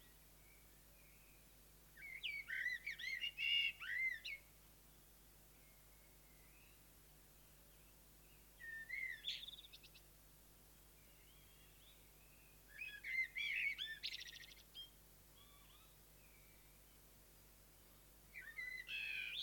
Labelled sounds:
Common Blackbird (Turdus merula)
- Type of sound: dawn song